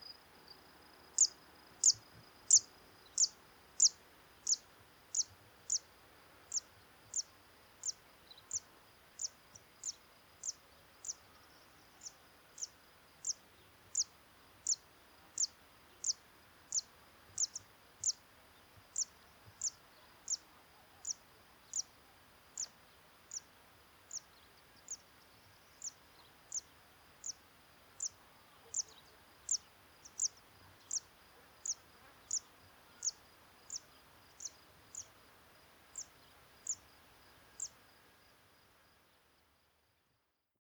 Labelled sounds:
Zitting Cisticola (Cisticola juncidis)
- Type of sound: song